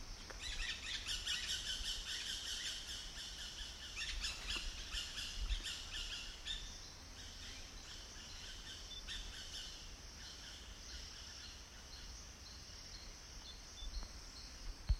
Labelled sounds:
Rose-fronted Parakeet (Pyrrhura roseifrons)
- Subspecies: parvifrons
- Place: Caynarachi (near Pongo de Caynarachi), Lamas, San Martín, Peru
- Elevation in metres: 190
- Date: 2021-03-14 14:30
- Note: Se grabo justo antes del vuelo, eran dos adultos y dos juveniles